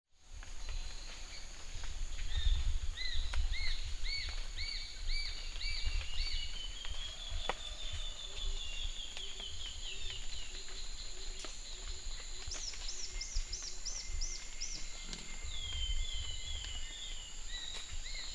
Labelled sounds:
Roadside Hawk (Rupornis magnirostris)
- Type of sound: song
- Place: Reserva Nantar, Macas, Morona-Santiago, Ecuador
- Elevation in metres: 1060
- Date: 2012-07-05 07:24